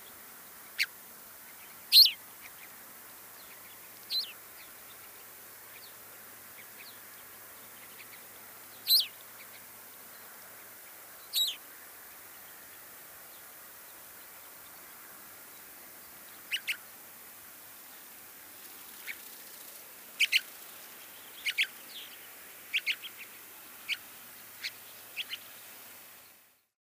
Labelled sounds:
Black Rosy Finch (Leucosticte atrata)